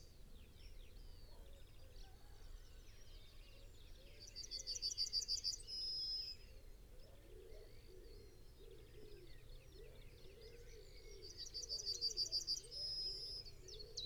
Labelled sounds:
Common Chiffchaff (Phylloscopus collybita)
- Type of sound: song